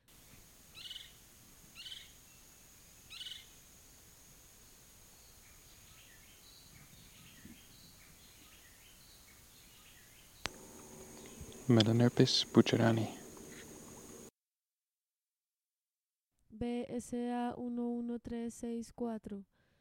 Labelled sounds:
Black-cheeked Woodpecker (Melanerpes pucherani)
- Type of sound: song
- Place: Antioquia, Turbo, PNN Los Katíos, Colombia
- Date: 1990-12-17